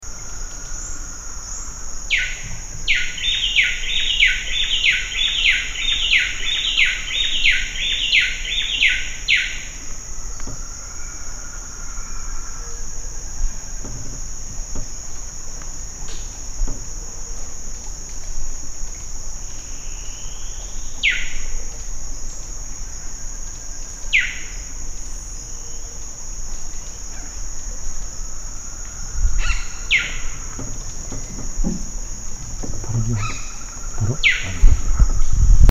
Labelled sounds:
Buff-breasted Wren (Cantorchilus leucotis)
- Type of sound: call, song
- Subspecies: albipectus
- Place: Rio Juinão, Fontanilhas, Juína, Mato Grosso, Brazil
- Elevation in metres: 260
- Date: 2012-01-16 08:00